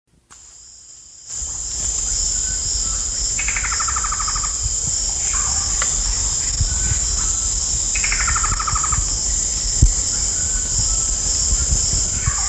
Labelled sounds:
Manu Antbird (Cercomacra manu)
- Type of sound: call
- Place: Pantiacolla Lodge, Manu, Madre de Dios, Peru
- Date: 2000-06-15 8:40